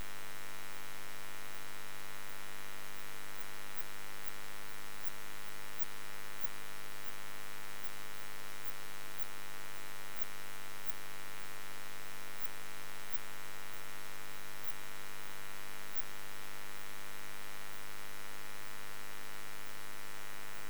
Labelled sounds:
Pink Bright Bush-cricket (Poecilimon roseoviridis)
- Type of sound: calling song
- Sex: male
- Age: adult
- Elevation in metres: 350
- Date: 2005-07-04
- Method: studio recording
- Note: original filename: PORV0506_250.wav, 3 specimens together